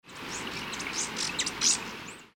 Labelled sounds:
Viridian Metaltail (Metallura williami)
- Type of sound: song
- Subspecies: atrigularis
- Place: Morona-Santiago: Quebrada Galgalán, Ecuador
- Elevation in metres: 3400
- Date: 1993-02-16